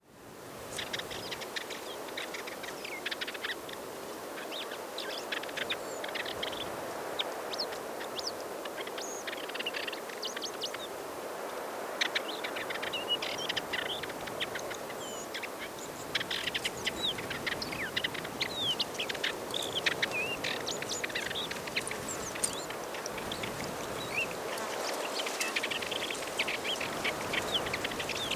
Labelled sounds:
Tristram's Warbler (Curruca deserticola)
- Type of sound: subsong
- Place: Douz, Kebili, Tunisia
- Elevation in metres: 50
- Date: 2016-02-14 11:05